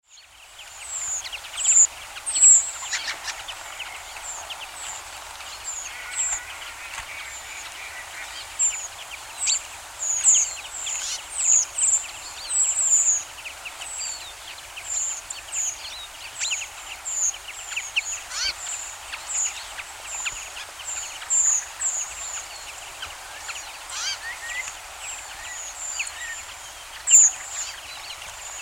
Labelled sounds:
Redwing (Turdus iliacus)
- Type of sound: flight call, flock migration
- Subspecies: iliacus
- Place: Sønderho, Fanø, Region of Southern Denmark, Denmark
- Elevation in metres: 0
- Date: 2019-10-13 08:00
- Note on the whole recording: Early morning massive flock migration (98.000 Redwings and 20.000 Chaffinch South this day before midday), light rain, many finches and some Song Thrush and Ring Ouzel. The thrushes take height and continue South over the Waddensea